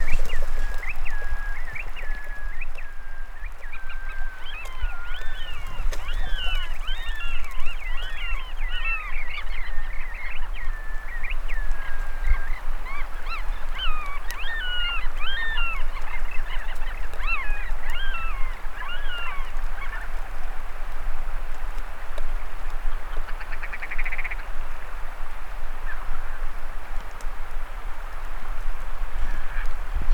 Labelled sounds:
Long-tailed Jaeger (Stercorarius longicaudus)
- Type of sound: call
- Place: Allen Creek, United States
- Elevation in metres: 300
- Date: 2011-05-16 22:26
- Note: Three individuals flying together